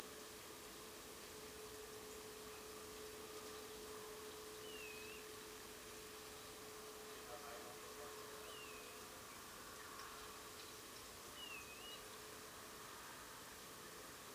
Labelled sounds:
Grey Plover (Pluvialis squatarola)
- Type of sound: flight call, nocturnal flight call
- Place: Neu Wulmstorf (Harburg, Niedersachsen), Germany
- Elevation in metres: 10
- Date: 2021-08-31 22:30